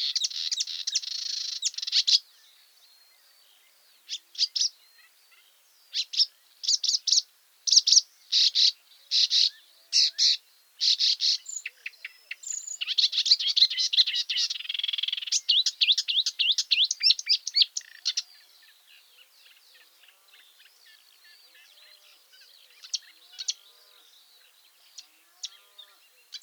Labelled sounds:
Marsh Warbler (Acrocephalus palustris)
- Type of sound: song